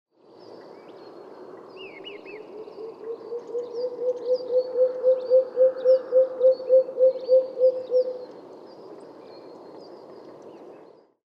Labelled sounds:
Black-throated Huet-huet (Pteroptochos tarnii)